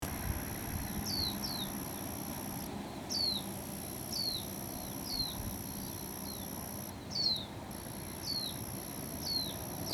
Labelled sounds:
Chestnut-flanked White-eye (Zosterops erythropleurus)
- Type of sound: call
- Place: Laotieshan, Liaoning, China
- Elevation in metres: 50
- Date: 2013-10-01 07:00